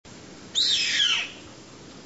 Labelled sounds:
Yellow-headed Caracara (Milvago chimachima)
- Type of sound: alarm call
- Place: Boraceia Biological Station, SP state, Brazil
- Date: 1997-09-05
- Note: Alarm call